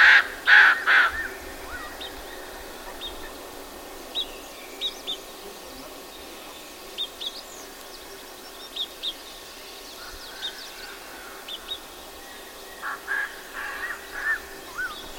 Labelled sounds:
Koklass Pheasant (Pucrasia macrolopha)
- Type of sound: song